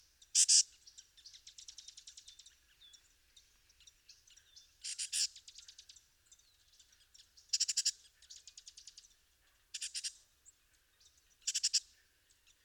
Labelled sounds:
House Wren (Troglodytes aedon)
- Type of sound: alarm call
- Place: Toluca de Lerdo, Toluca, Estado de México, Mexico
- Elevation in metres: 2700
- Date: 2020-10-29 09:30